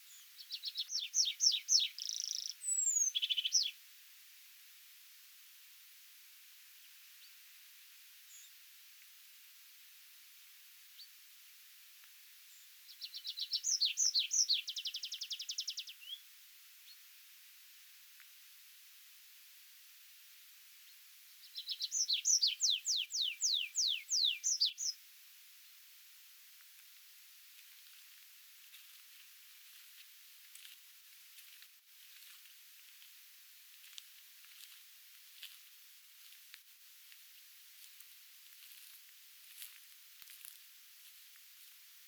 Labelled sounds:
Tree Pipit (Anthus trivialis)
- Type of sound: flight call, song
- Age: adult
- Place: Lordat, Ariège, Occitanie, France
- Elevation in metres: 1500
- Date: 2020-04-09 12:18
- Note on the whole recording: Recorder without microphone, Pass High filter 2kHz